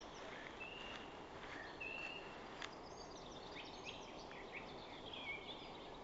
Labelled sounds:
Song Thrush (Turdus philomelos)
- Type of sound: song
- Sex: male
- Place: Cheboksary, gorod Cheboksary, Chuvashia, Russian Federation
- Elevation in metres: 180
- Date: 2013-04-15 08:30
- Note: Taiga race and its "characteristic phrase", thrushes flying towards the Urals, to the taiga